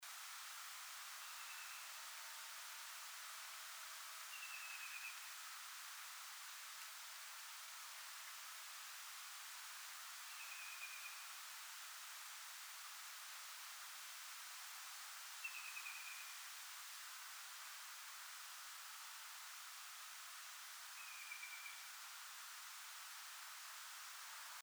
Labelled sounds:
Eurasian Whimbrel (Numenius phaeopus)
- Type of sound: alarm call, call, flight call
- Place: Mortel, Mook en Middelaar, Limburg, Netherlands
- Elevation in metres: 20
- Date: 2018-04-26 00:52